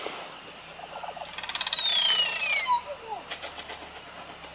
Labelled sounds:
Crested Oropendola (Psarocolius decumanus)
- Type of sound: song
- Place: São José dos Campos, São Paulo, Brazil
- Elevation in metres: 900
- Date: 2022-07-23 10:06